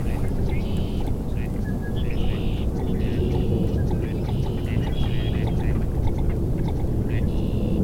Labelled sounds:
Northern Shoveler (Spatula clypeata)
- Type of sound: call
- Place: Lyndhurst, Bergen County, New Jersey, United States
- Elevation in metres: 0
- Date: 2022-02-26 08:30